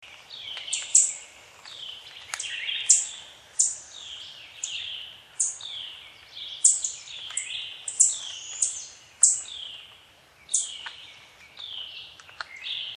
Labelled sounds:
Northern Parula (Setophaga americana)
- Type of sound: call
- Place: Congaree NP, SC, United States
- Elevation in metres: 30
- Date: 2006-04-20